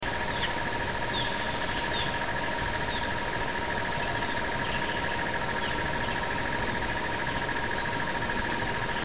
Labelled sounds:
Chestnut Munia (Lonchura atricapilla)
- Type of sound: call
- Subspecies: jagori
- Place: Sepilok Jungle Resort, Sepilok, Sabah, Borneo, Malaysia
- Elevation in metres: 20
- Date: 2010-04-07 14:00
- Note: Several birds were seen preening in a bush with an unseen bird calling nearby